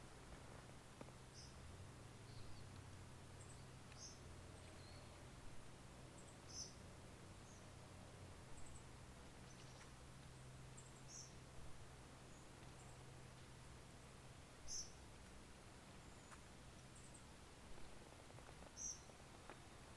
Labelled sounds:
Song Thrush (Turdus philomelos)
- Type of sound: call
- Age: juvenile
- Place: Rùm, Highland Council, Scotland, United Kingdom
- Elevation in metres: 20
- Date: 2021-07-22 09:50